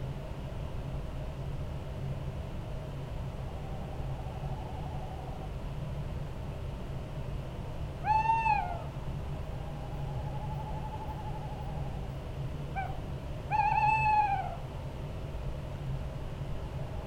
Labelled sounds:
Tawny Owl (Strix aluco)
- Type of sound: call